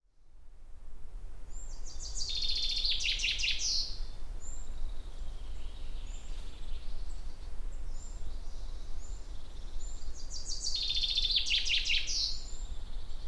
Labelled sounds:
Common Chaffinch (Fringilla coelebs)
- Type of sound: song
- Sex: male
- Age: adult
- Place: Borjomi-Kharagauli NP - HQ area, Georgia
- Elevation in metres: 850
- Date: 2022-05-04 06:30
- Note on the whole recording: Song from bird in freshly emerged spring foliage in woodland along trail